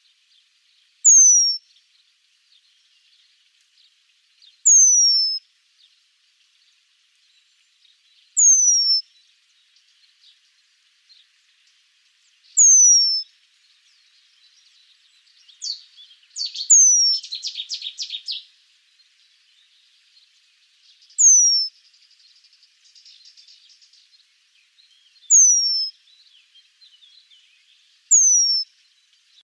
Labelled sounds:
Eurasian Penduline Tit (Remiz pendulinus)
- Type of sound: call